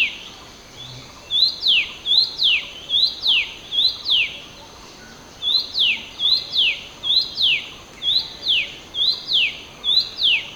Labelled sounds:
Buff-breasted Babbler (Pellorneum tickelli)
- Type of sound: song